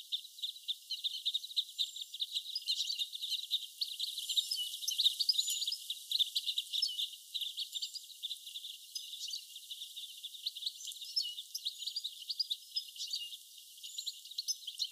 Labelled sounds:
European Goldfinch (Carduelis carduelis)